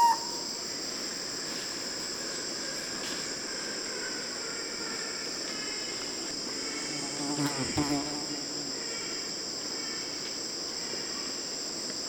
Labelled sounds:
Ivory-breasted Pitta (Pitta maxima)
- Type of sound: song